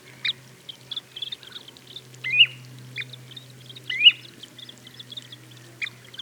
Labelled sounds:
Kentish Plover (Charadrius alexandrinus)
- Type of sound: alarm call, begging call, call
- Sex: female
- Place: Dragey-Ronthon, Manche, Normandy, France
- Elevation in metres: 10
- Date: 2019-08-24 22:00